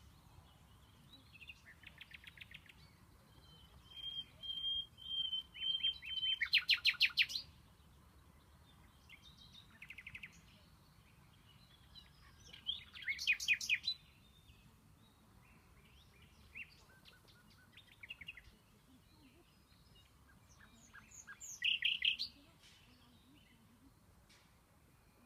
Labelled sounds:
Common Nightingale (Luscinia megarhynchos)
- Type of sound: song